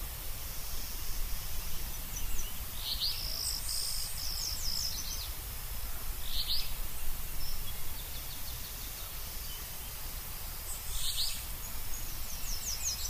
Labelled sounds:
Alder Flycatcher (Empidonax alnorum)
- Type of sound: song